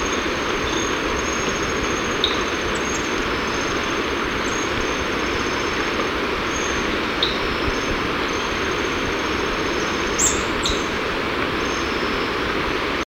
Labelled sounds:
Orange-crested Flycatcher (Myiophobus phoenicomitra)
- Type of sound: call